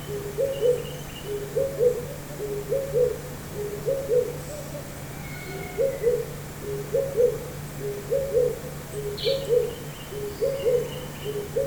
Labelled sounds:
Red-eyed Dove (Streptopelia semitorquata)